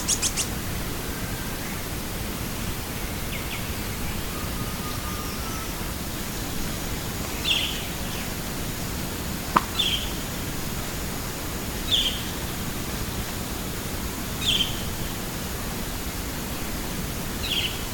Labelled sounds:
Boat-billed Flycatcher (Megarynchus pitangua)